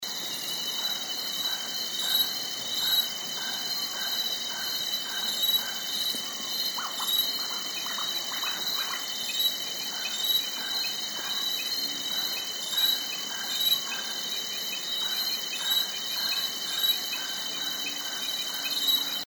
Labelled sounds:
Asian Barred Owlet (Glaucidium cuculoides)
- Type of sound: call
- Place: Wokha, Nagaland, India
- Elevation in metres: 380
- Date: 2018-10-28 16:30